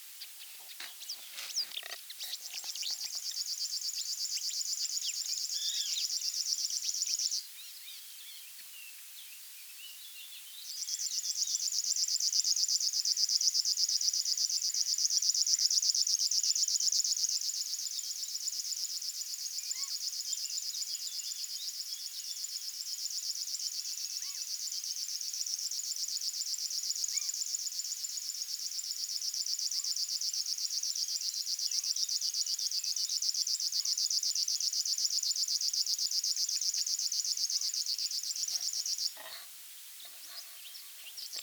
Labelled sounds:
River Warbler (Locustella fluviatilis)
- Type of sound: song